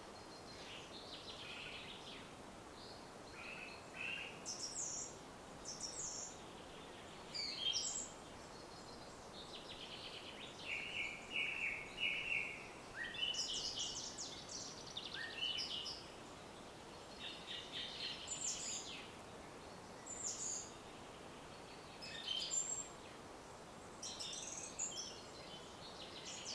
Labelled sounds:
Song Thrush (Turdus philomelos)
- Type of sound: song